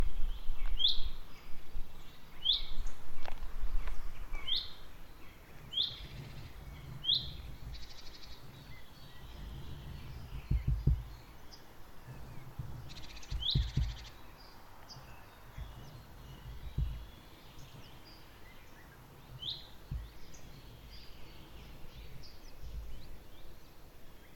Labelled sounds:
Common Chaffinch (Fringilla coelebs)
- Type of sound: call
- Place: Region Hannover (near Uetze), Niedersachsen, Germany
- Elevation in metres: 50
- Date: 2021-04-17 08:30
- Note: Huiit Call